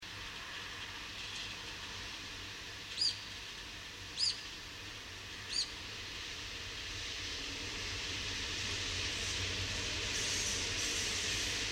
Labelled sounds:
Alpine Swift (Tachymarptis melba)
- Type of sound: call, flight call, nocturnal flight call
- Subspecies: melba
- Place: Premià de Mar, Spain
- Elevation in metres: 0
- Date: 2020-03-23 00:30